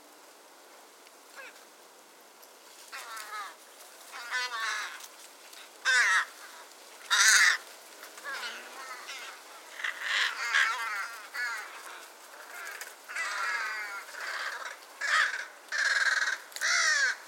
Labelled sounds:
American Crow (Corvus brachyrhynchos)
- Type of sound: call